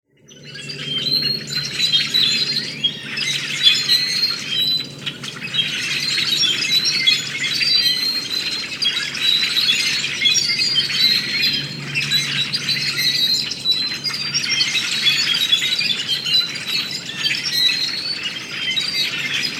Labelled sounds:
Rusty Blackbird (Euphagus carolinus)
- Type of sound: call, song
- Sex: female, male
- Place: Hamilton, Essex County, Massachusetts, United States
- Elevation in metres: 10
- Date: 2016-04-16 18:30
- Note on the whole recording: A group of 16 Rusty Blackbirds calling 15' to 20' up in the trees overhead before flying across the street and dropping into the mash / flooded forest to feed, perching up and calling every so often